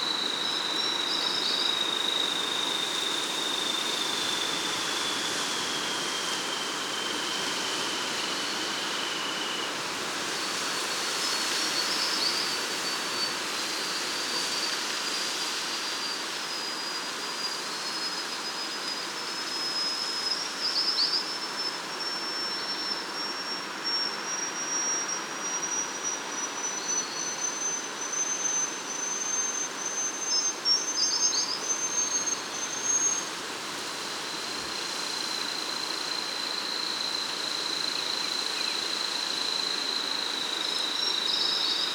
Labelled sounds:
Yellow-bellied Bush Warbler (Horornis acanthizoides)
- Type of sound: song